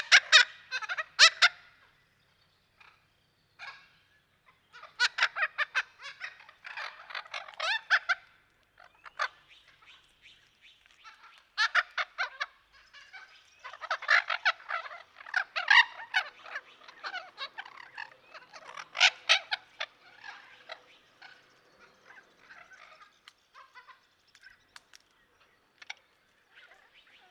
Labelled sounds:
Maroon-fronted Parrot (Rhynchopsitta terrisi)
- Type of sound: call